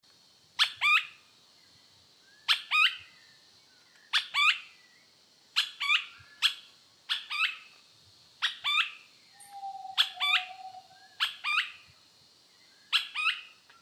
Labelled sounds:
White-eyed Foliage-gleaner (Automolus leucophthalmus)
- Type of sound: call
- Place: Rio Preto, Itanhaém, São Paulo, Brazil
- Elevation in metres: 20
- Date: 2016-12-21 10:30